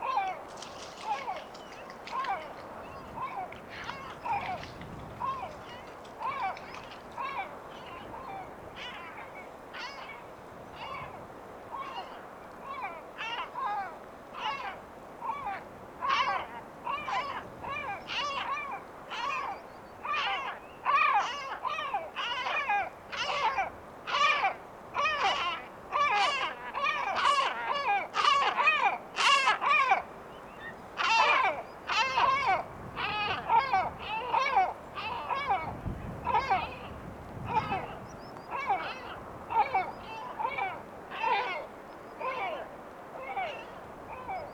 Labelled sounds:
Great Black-backed Gull (Larus marinus)
- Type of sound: flight call